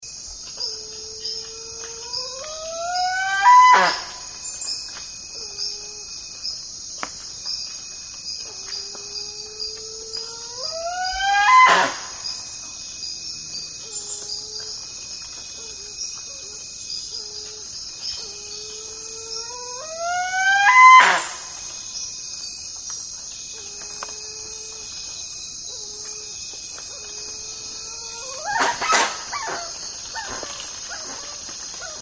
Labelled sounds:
Spix's Guan (Penelope jacquacu)
- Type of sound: alarm call?
- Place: Fazenda Rancho Grande, Rondonia, Brazil
- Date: 2010-01-01 20:00
- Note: Recorded at night. Probably the bird was frightened by the presence of Lophostrix cristata, and my flashlight